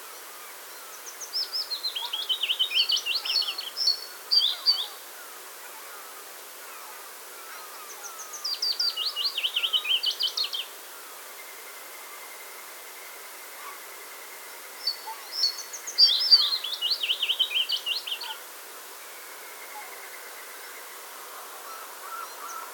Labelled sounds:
Willow Warbler (Phylloscopus trochilus)
- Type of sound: song